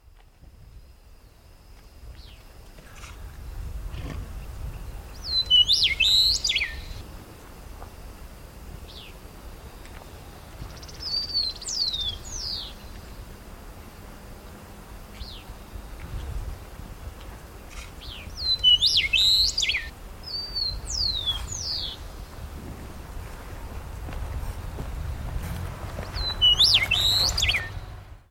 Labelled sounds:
Eastern Meadowlark (Sturnella magna)
- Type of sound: song
- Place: Azulita area Merida, Venezuela
- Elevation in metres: 2500
- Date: 2010-02-10 00:00